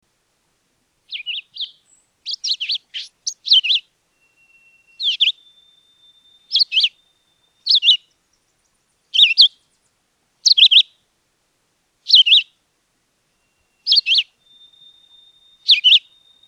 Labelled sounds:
Philadelphia Vireo (Vireo philadelphicus)
- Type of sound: song
- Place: Pink Mountain Road, British Columbia, Canada
- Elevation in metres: 1100
- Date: 2014-06-01 09:00
- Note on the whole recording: song from the same bird as in XC189419 after playback of that cut